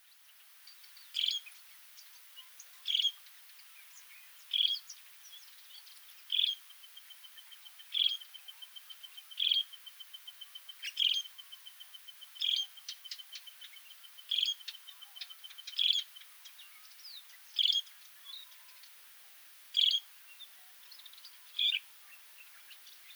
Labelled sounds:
Great Grey Shrike (Lanius excubitor)
- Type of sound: song
- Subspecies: leucopygos
- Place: Gamadji Sare, Podor, Senegal
- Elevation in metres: 10
- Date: 2018-01-05 16:45
- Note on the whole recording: Same bird as XC398807; ssp. based on location